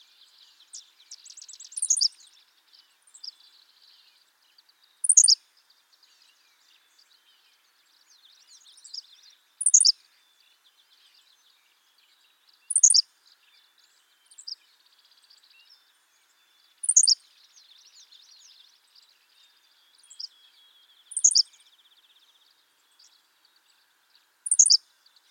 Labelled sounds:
Henslow's Sparrow (Centronyx henslowii)
- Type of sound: song